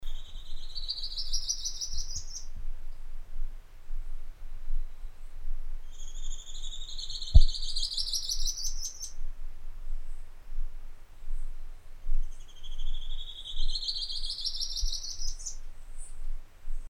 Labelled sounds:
Wedge-billed Woodcreeper (Glyphorynchus spirurus)
- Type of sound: song
- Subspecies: subrufescens
- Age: adult
- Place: Altaquer, RN Rio Nambi, Narino, Colombia
- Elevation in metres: 1400
- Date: 2006-10-22 13:00
- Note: Sendero principal, cerca al Mirador